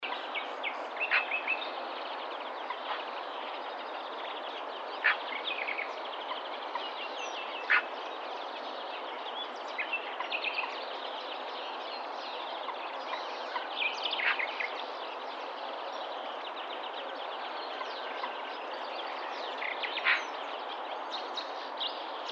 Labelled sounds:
Eurasian Magpie (Pica pica)
- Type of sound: call
- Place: parque del alamillo, sevilla, andalucía, Spain
- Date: 2015-04-15